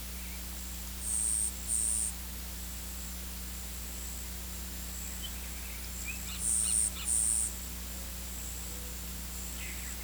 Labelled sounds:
Yellow-browed Sparrow (Ammodramus aurifrons)
- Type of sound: song
- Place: Finca La Bretaña, Vereda Guaracuara, San Luis de Palenque, Casanare, Colombia
- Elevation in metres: 190
- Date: 2012-07-06 06:40
- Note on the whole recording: Sabana, 10m mic.Reference:OHMJPLAB0945